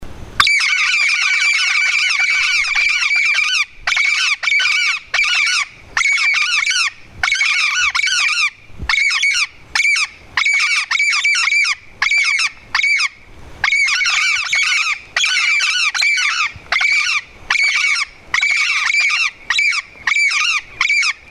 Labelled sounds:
Yellow-faced Parrot (Alipiopsitta xanthops)
- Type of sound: song
- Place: Patrocínio, Minas Gerais State, Brazil
- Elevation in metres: 950
- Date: 2011-03-03 10:30